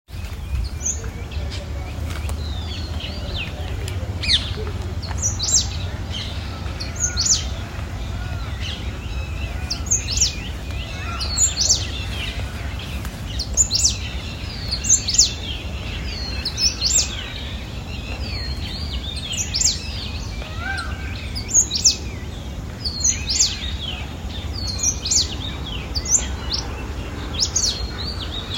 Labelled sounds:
Tytler's Leaf Warbler (Phylloscopus tytleri)
- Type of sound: song
- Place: Bhondsi Nature Park, Gurugram, Haryana, India
- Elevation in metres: 280
- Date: 2023-03-30 06:30
- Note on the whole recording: Spent 45 minutes observing this individual. Overall a very slow moving warbler which preferred to keep to the low undergrowth and mid-level canopy as it foraged. Ventured to the high canopy only 2-3 times. Was singing intermittently for almost 40 minutes. Olive-green upperparts, no wing bar, long white supercilium, dark legs and, thin, needle-like dark bill with orange base